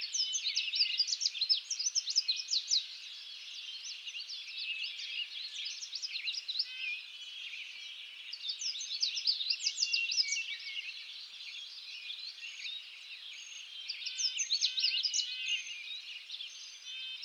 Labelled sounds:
Red-faced Warbler (Cardellina rubrifrons)